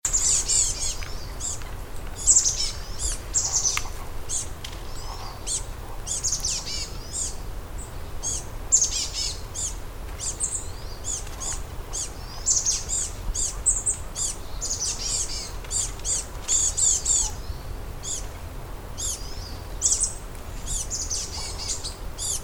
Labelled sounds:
Chestnut-backed Chickadee (Poecile rufescens)
- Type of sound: call
- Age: adult, nestling
- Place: Rocky Point Bird Observatory, Metchosin, Vancouver Island, BC, Canada
- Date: 2012-08-06 11:47
- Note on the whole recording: adult and juvenile Recorded on a Marantz PMD661 recorder using a Sennheiser ME66 microphone